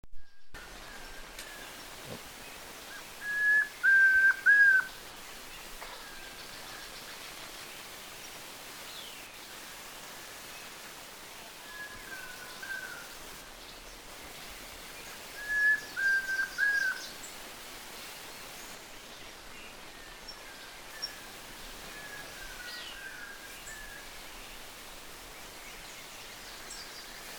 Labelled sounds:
Chestnut-crowned Antpitta (Grallaria ruficapilla)
- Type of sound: song
- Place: Paramo Sabana Rubia Manaure, Cesar, Colombia
- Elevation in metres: 2600
- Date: 2022-03-18 06:30